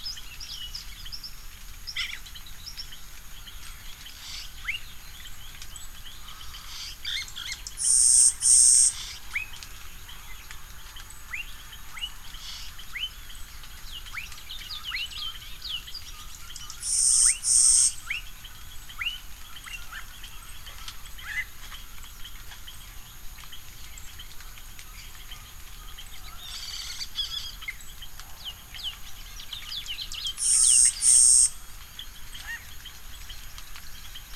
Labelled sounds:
Yellow-browed Sparrow (Ammodramus aurifrons)